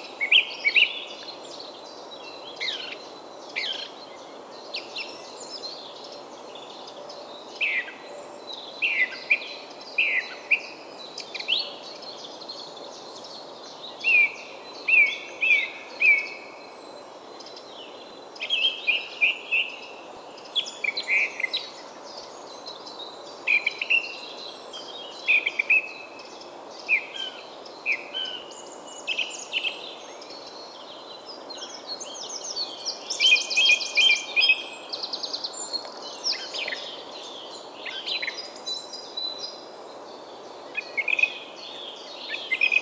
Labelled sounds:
Song Thrush (Turdus philomelos)
- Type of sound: song